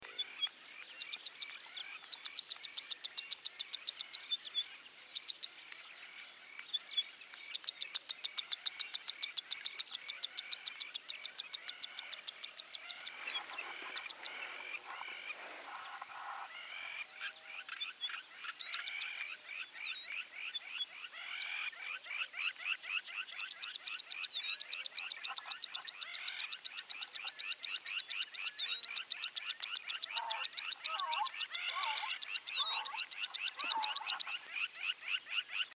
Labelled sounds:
Cloud Cisticola (Cisticola textrix)
- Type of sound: song
- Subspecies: major
- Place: Faan Meintjes Nature Reserve (near Klerksdorp), Southern DC, North West, South Africa
- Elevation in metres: 1400
- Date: 2019-10-28 05:22